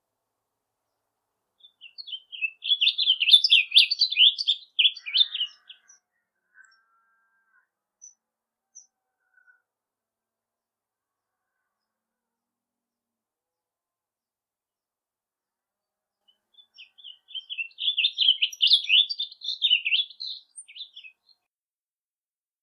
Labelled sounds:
Blue Grosbeak (Passerina caerulea)
- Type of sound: song